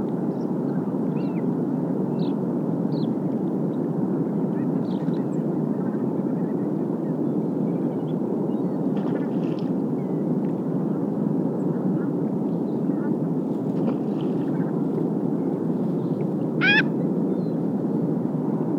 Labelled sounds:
Marbled Godwit (Limosa fedoa)
- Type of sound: call